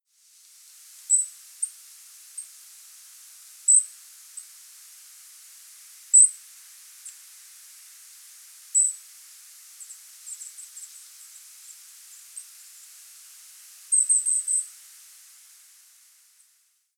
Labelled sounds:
Golden-crowned Kinglet (Regulus satrapa)
- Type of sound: call
- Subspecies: olivaceus
- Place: Salt Creek Recreation Area, Port Angeles, Clallam County, Washington, United States
- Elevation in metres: 10
- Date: 2021-10-02 18:15